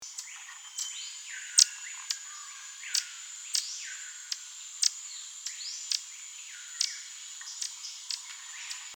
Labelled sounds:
Grey-breasted Sabrewing (Campylopterus largipennis)
- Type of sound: call
- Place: Cristalino Jungle Lodge, MT, Brazil
- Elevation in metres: 250
- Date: 2009-08-29 09:00
- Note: calls from a bird that flew up to investigate me